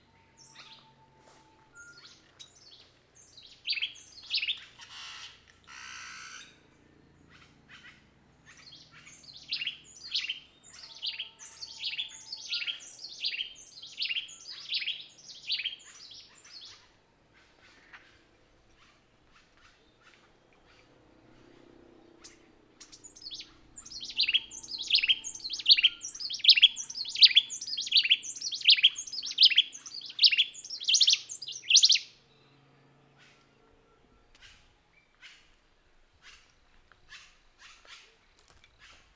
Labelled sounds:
Cabanis's Wren (Cantorchilus modestus)
- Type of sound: song